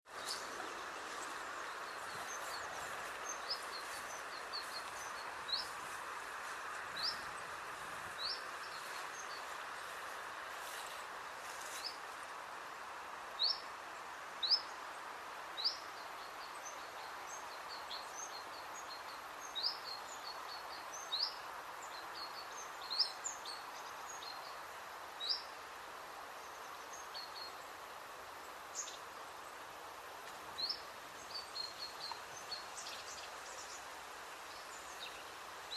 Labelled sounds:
Common Chiffchaff (Phylloscopus collybita)
- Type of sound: call
- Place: Genneper Parken, Eindhoven, Noord-Brabant, Netherlands
- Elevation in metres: 20
- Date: 2018-09-15 09:21